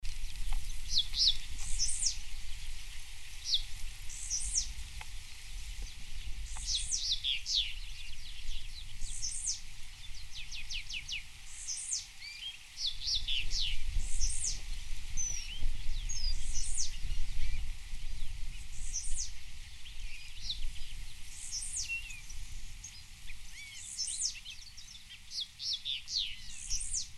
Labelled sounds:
Parrot-billed Seedeater (Sporophila peruviana)
- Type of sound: song
- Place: Lima, Lima, Lima Region, Peru
- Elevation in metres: 10
- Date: 2011-01-11 14:00
- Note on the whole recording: Singing in a fruit orchard